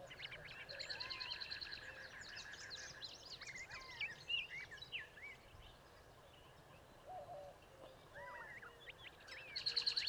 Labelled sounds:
Curve-billed Thrasher (Toxostoma curvirostre)